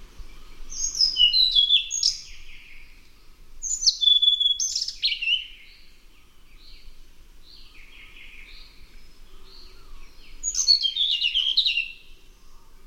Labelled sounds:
Hainan Blue Flycatcher (Cyornis hainanus)
- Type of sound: song